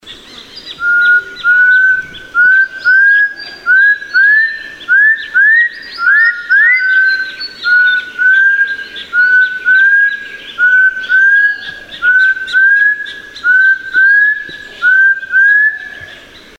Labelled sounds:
Rufous-throated Partridge (Arborophila rufogularis)
- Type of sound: song
- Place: Sattal, Nainital, Uttarakhand, India
- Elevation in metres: 1300
- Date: 2013-05-18 12:30
- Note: This birds are very close. Less than 7 feet. Total two individuals seen both are singing